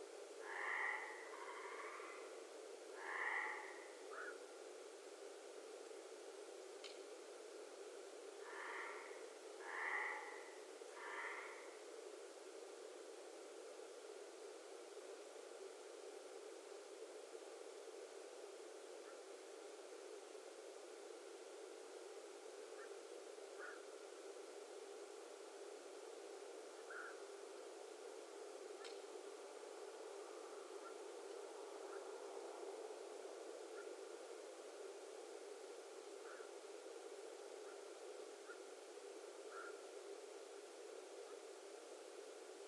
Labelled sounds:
Black-crowned Night Heron (Nycticorax nycticorax)
- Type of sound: nocturnal flight call